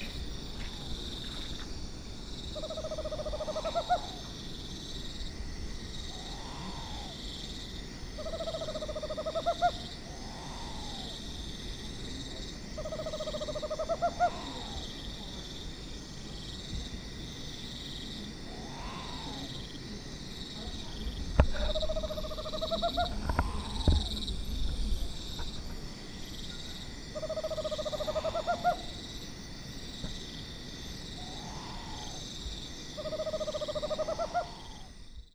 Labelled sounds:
Tropical Screech Owl (Megascops choliba)
- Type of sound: song